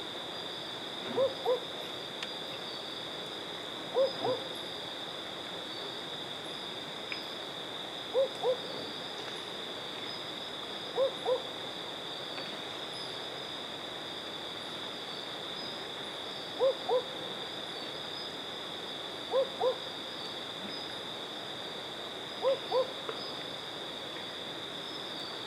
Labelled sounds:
Barking Owl (Ninox connivens)
- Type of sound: song